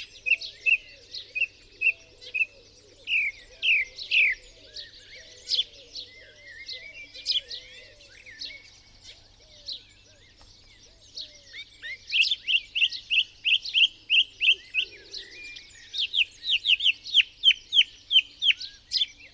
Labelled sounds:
Song Thrush (Turdus philomelos)
- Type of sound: song